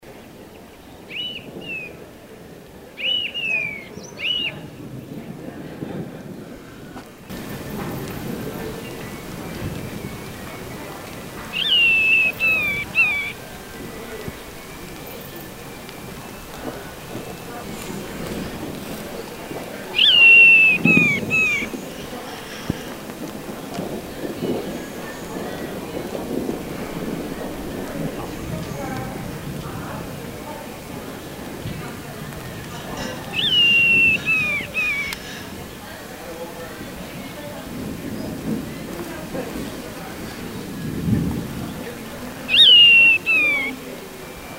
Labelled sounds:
Forest Rock Thrush (Monticola sharpei)
- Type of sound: song
- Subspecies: bensoni
- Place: Isalo National Park, Isalo, Madagascar
- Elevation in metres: 800
- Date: 2013-11-08 16:30
- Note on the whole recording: Formerly split as Benson's Rock Thrush